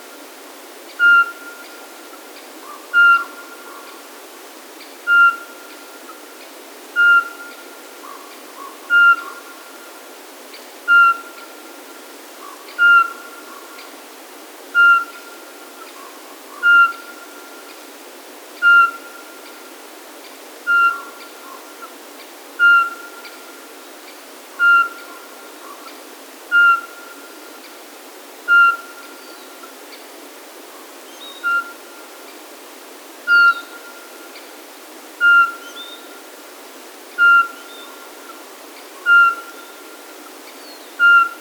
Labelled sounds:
Eurasian Pygmy Owl (Glaucidium passerinum)
- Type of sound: song